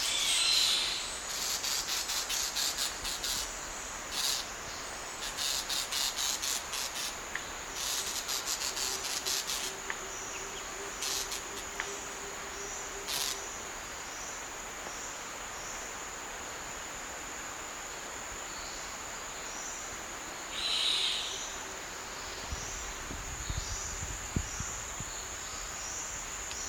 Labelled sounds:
Sao Tome Paradise Flycatcher (Terpsiphone atrochalybeia)
- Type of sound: call